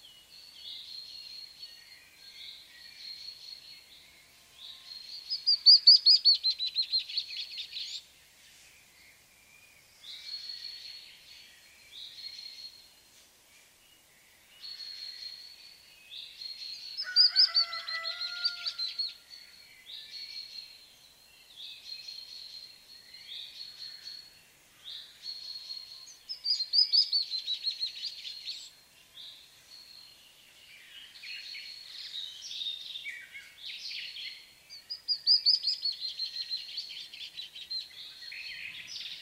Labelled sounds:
Willow Warbler (Phylloscopus trochilus)